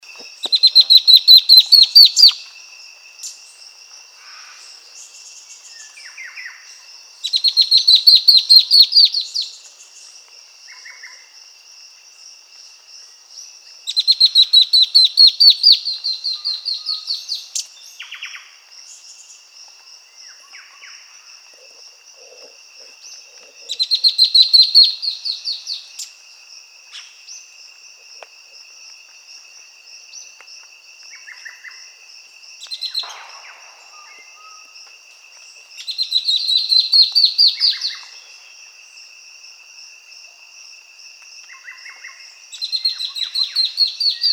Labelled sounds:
Black-throated Antbird (Myrmophylax atrothorax)
- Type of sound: song
- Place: Portillo, S of Iberia, Madre de Dios, Peru
- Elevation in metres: 300
- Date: 2011-11-18 06:45